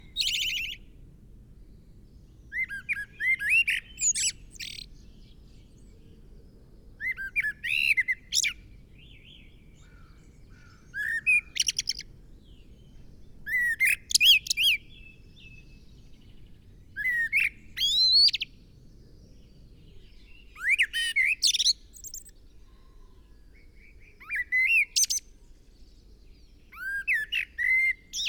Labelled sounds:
Common Blackbird (Turdus merula)
- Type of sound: song
- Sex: male
- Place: Ryedale District (near Helperthorpe), North Yorkshire, England, United Kingdom
- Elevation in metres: 80
- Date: 2014-03-16 05:44